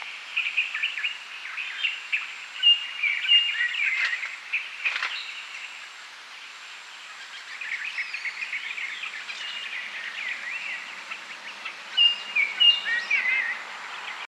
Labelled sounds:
Philippine Bulbul (Hypsipetes philippinus)
- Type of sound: song